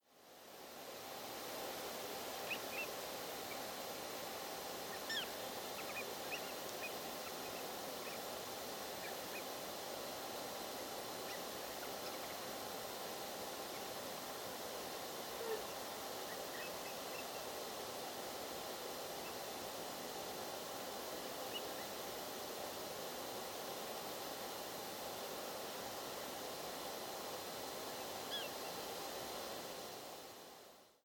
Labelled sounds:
Ruddy Turnstone (Arenaria interpres)
- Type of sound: nocturnal flight call
- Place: Tarnos, Landes, Nouvelle-Aquitaine, France
- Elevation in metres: 40
- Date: 2020-08-02 03:43